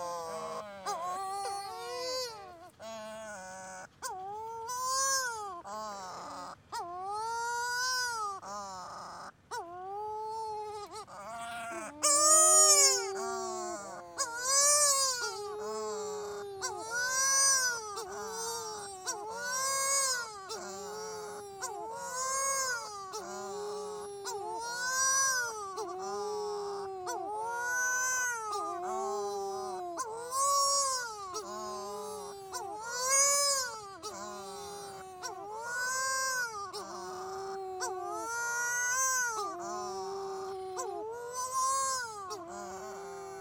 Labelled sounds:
Wedge-tailed Shearwater (Ardenna pacifica)
- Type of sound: call